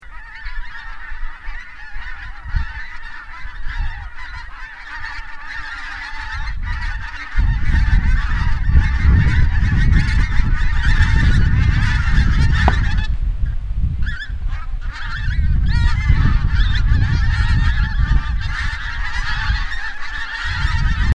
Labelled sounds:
Pink-footed Goose (Anser brachyrhynchus)
- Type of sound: flight call
- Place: Great Britain (near Holbeach Saint Matthews), Lincolnshire, England, United Kingdom
- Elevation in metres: 0
- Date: 2022-12-02 07:30
- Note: Calls from a flock of c1500 birds leaving roost; sound of shotgun (wildfowler) part way through